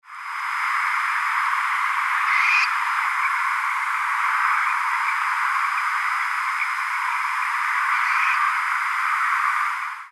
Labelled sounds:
American Barn Owl (Tyto furcata)
- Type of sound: call, flight call
- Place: Sidney, Capital, British Columbia, Canada
- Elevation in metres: 10
- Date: 2014-03-09 21:00
- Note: Calling repeatedly during flight through residential area